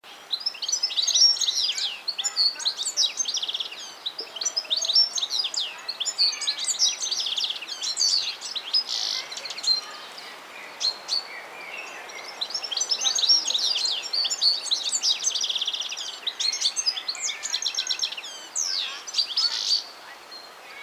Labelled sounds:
European Goldfinch (Carduelis carduelis)
- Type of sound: song
- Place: D, NW, LEV, Opladen. Imbacher Weg, Garten und Gartenbrachen, Germany
- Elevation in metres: 80
- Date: 2021-04-21 18:41